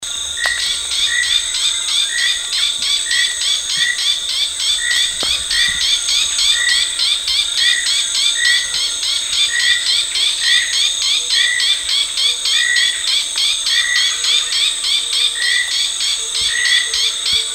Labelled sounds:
Olive Sunbird (Cyanomitra olivacea)
- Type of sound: call
- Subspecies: cephaelis
- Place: Korup National Park, Cameroon
- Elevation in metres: 100
- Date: 2012-03-29
- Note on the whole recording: aggresive calls as a bird moved around a vine tangle